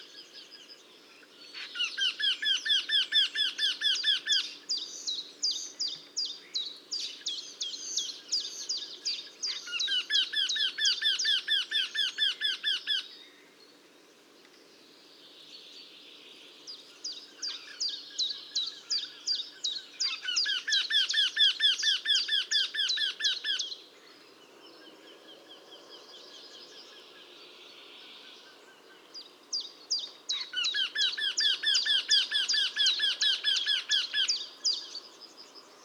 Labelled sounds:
Eurasian Wryneck (Jynx torquilla)
- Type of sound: song
- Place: Penderi, Valles pagasts, Latvia
- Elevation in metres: 40
- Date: 2006-04-28 09:14